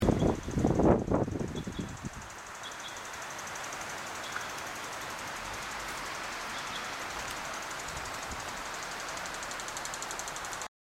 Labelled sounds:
Red Crossbill (Loxia curvirostra)
- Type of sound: call
- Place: Río Chiquito (Hotel El Pital Highland), El Salvador
- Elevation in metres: 2300
- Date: 2013-12-22 09:00
- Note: Wind interference and mechanical noise from a garden sprinkler. Recorded at the hotel parking lot. Bird was perched at top of tall pine tree (unseen)